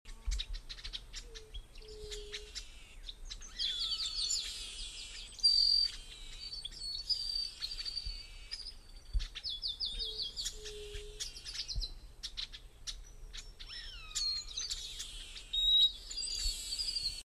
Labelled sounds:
Chestnut-capped Blackbird (Chrysomus ruficapillus)
- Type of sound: call
- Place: laguna bombacha, dep presidente hayes, Paraguay
- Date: 2008-10-17